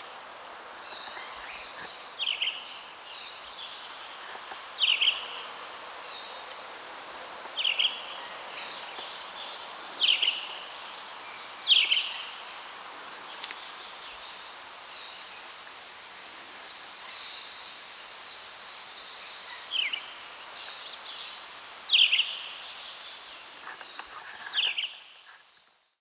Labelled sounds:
Blackstart (Oenanthe melanura)
- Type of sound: song